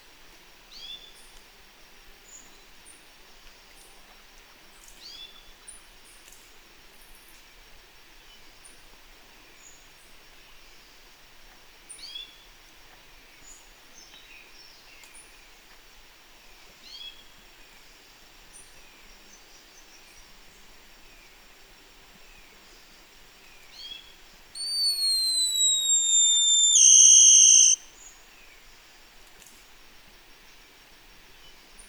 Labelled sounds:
Sharpbill (Oxyruncus cristatus)
- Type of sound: song